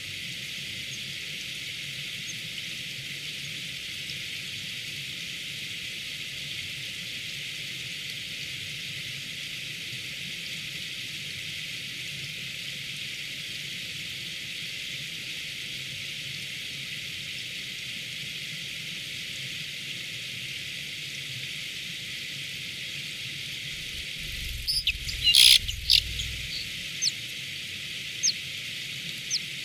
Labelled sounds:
White-throated Dipper (Cinclus cinclus)